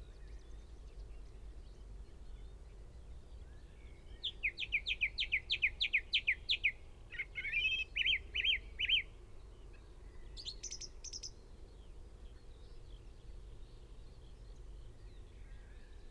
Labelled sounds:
Song Thrush (Turdus philomelos)
- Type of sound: song